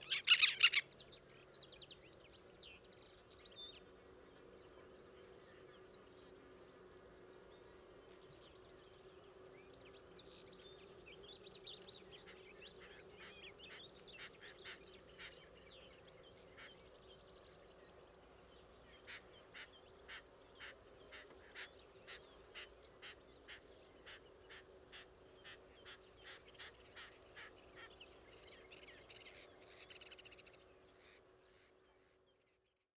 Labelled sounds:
Great Spotted Cuckoo (Clamator glandarius)